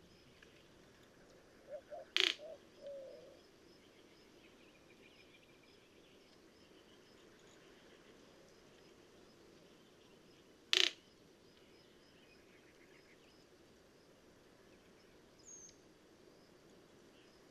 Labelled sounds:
Greater Roadrunner (Geococcyx californianus)
- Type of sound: bill rattle